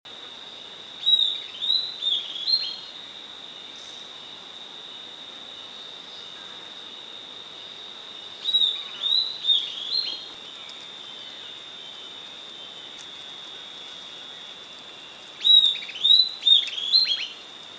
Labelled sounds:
Southern Antpipit (Corythopis delalandi)
- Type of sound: song
- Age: adult
- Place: Fazenda São Miguel, Itajá, Goiás, Brazil
- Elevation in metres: 550
- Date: 2023-10-20 10:23
- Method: in the hand